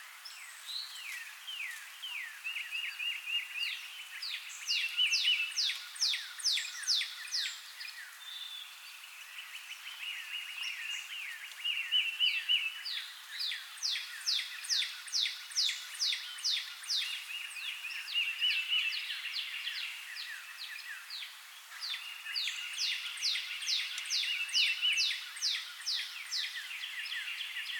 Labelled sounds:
Northern Cardinal (Cardinalis cardinalis)
- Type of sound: song
- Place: Hendrix Habitat - Fairview, Williamson County, Tennessee, United States
- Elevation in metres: 260
- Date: 2020-04-05 13:30